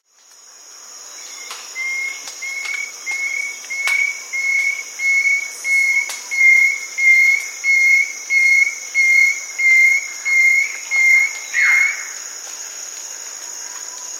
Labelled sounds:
Rondonia Bushbird (Clytoctantes atrogularis)
- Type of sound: song
- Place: Jaci-Paraná, Porto Velho, Rondônia, Brazil
- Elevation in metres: 120
- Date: 2018-07-16 07:30